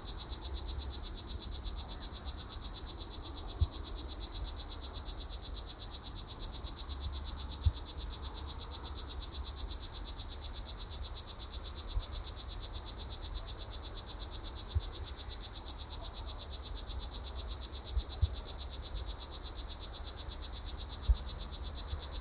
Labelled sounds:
River Warbler (Locustella fluviatilis)
- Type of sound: song